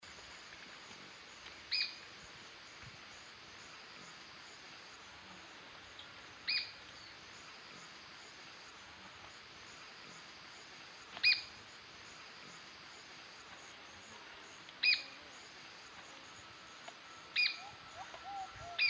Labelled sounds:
Paradise Jacamar (Galbula dea)
- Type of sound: call, song
- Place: Rio São Tomé, Parque Nacional do Juruena, Apiacás, Mato Grosso, Brazil
- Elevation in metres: 156
- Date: 2008-03-06 10:31
- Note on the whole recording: DCB 614-1a